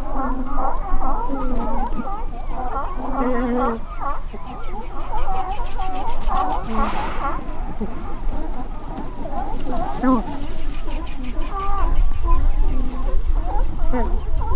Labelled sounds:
Pelagic Cormorant (Urile pelagicus)
- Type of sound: call